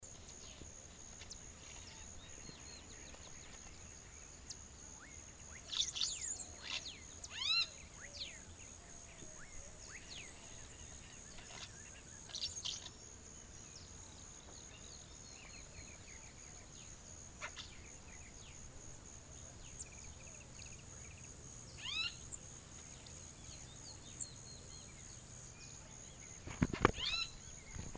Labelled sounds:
Giant Cowbird (Molothrus oryzivorus)
- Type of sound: call
- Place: Limones, Olancho, Honduras
- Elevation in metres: 800
- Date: 2015-12-18 08:00